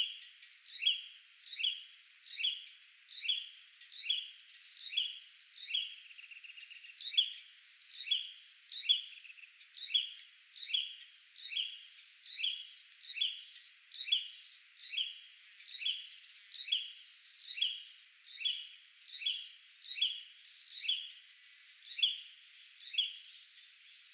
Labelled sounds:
Hutton's Vireo (Vireo huttoni)
- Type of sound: song